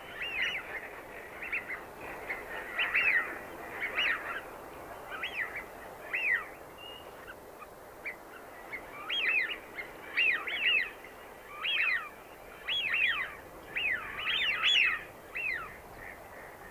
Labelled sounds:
Eurasian Wigeon (Mareca penelope)
- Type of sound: song